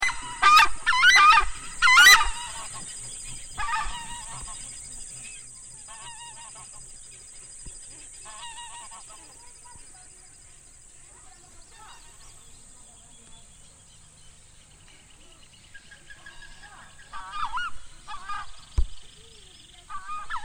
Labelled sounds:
Southern Screamer (Chauna torquata)
- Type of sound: call
- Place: Valle del Lunarejo, Rivera Department, Uruguay
- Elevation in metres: 300
- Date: 2013-03-11 08:00
- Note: Many birds in a small wetland in cool of the early morning